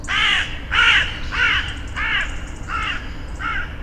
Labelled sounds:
Carrion Crow (Corvus corone)
- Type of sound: call
- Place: Toulouse, Haute-Garonne, Languedoc-Roussillon Midi-Pyrénées, France
- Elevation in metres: 140
- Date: 2016-11-27 08:30
- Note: Recorded with Tascam DR05 and amplified parabole Wildtronics, mono model - Normalized with Audacity - 31 - TOULOUSE, le 27 novembre 2016 8h15, Bazacle. Flying